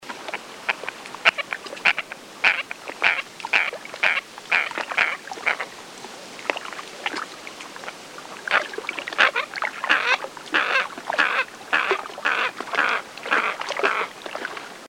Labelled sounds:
Andean Coot (Fulica ardesiaca)
- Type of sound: call
- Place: Imbabura: Lago San Pablo, Ecuador
- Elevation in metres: 2687
- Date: 2015-10-11 10:50